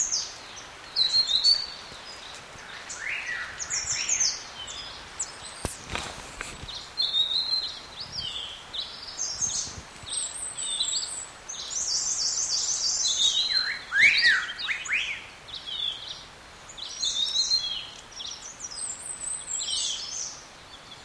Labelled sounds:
Striated Laughingthrush (Grammatoptila striata)
- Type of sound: song
- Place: Gairibas, Singalila National Park, West Bengal, India., Nepal
- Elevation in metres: 2600
- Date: 2003-04-12 10:00